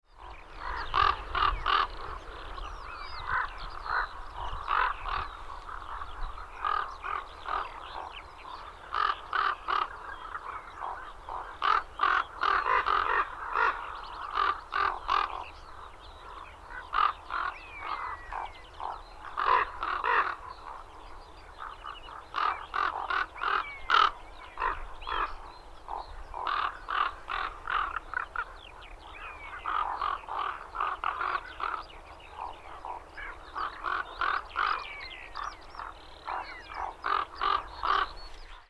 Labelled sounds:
Northern Raven (Corvus corax)
- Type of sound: call, flight call
- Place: Gmina Żuromin (near Nowe Nadratowo), żuromiński, mazowieckie, Poland
- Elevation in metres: 120
- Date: 2016-04-14 11:30
- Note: A flock of birds